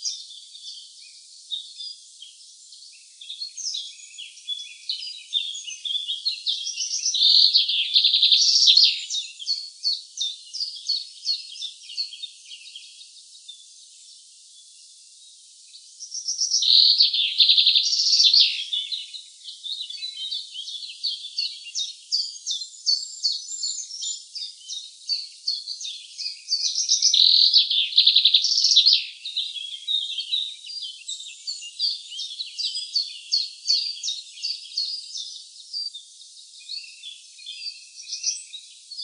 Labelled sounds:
Goldcrest (Regulus regulus)
- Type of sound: song